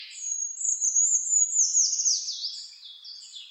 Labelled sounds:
Eurasian Treecreeper (Certhia familiaris)
- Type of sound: song
- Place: Klokočevik, Općina Garčin, Brodsko-posavska županija, Croatia
- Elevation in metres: 200
- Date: 2021-04-30 09:00